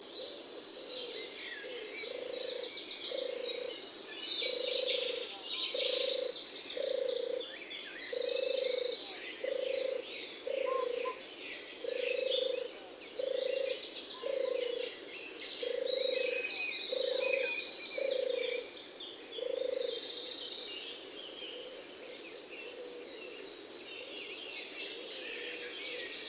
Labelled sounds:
European Turtle Dove (Streptopelia turtur)
- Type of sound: song
- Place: Krimbos, De Cocksdorp, Texel, Netherlands
- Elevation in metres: 0
- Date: 2012-06-08 07:00